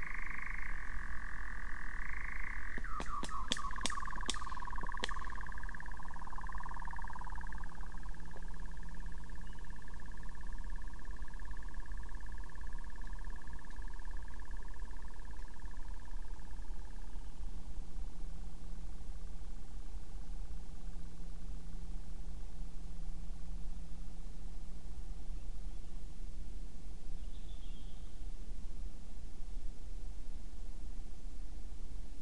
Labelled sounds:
European Nightjar (Caprimulgus europaeus)